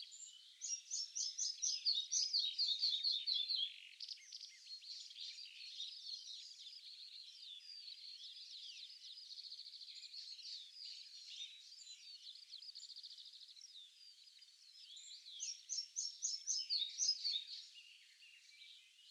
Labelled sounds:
Red-breasted Flycatcher (Ficedula parva)
- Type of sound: song